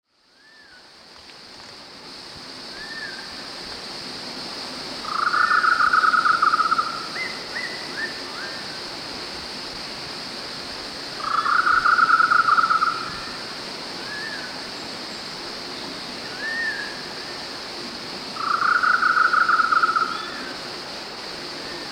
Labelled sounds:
Golden-naped Barbet (Psilopogon pulcherrimus)
- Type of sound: call
- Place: Mount Kinabalu, Sabah, Borneo, Malaysia
- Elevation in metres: 1700